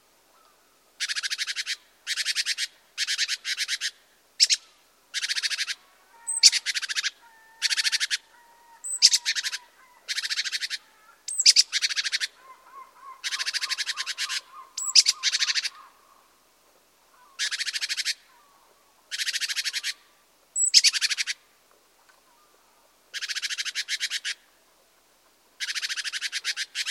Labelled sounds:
Great Tit (Parus major)